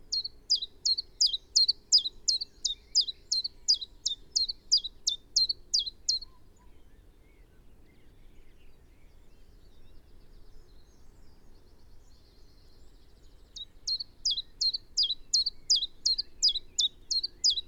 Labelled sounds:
Common Chiffchaff (Phylloscopus collybita)
- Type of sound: song